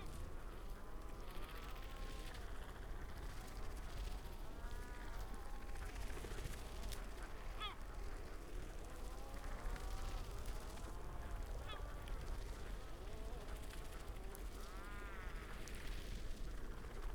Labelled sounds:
Atlantic Puffin (Fratercula arctica)
- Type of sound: call